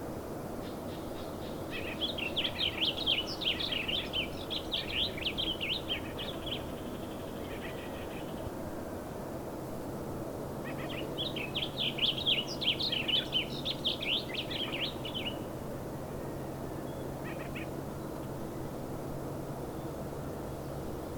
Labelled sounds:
Blue Grosbeak (Passerina caerulea)
- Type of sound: song